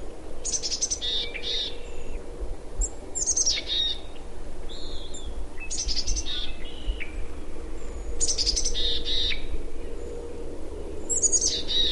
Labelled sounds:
Mountain Chickadee (Poecile gambeli)
- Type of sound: call